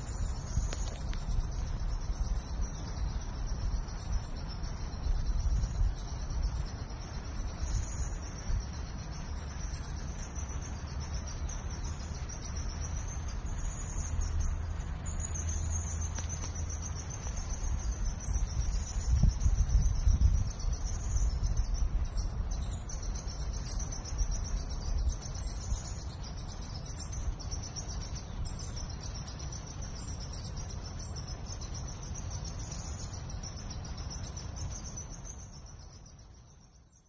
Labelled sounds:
Thorn-tailed Rayadito (Aphrastura spinicauda)
- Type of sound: alarm call
- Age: adult
- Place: Humedal de Mantagua, Valparaiso, Región de Valparaíso, Chile
- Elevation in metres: 10
- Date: 2020-09-12 17:00
- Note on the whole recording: Tres Rayaditos vocalizan sobre ramas de un gomero en Posada del Parque